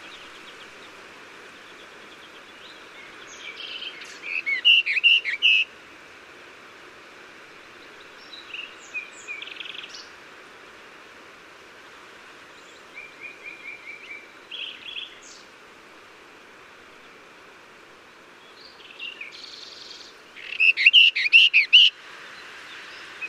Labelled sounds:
Western Orphean Warbler (Curruca hortensis)
- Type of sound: song